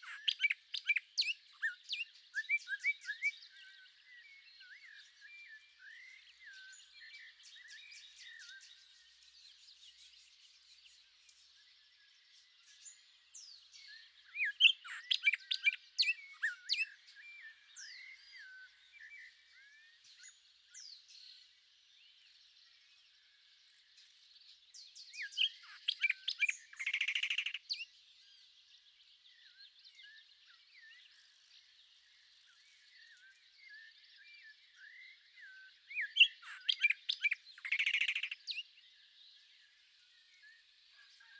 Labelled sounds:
Blue Mockingbird (Melanotis caerulescens)